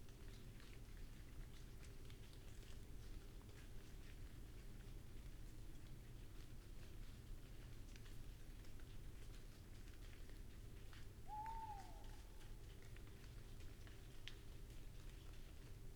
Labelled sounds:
Tawny Owl (Strix aluco)
- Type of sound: call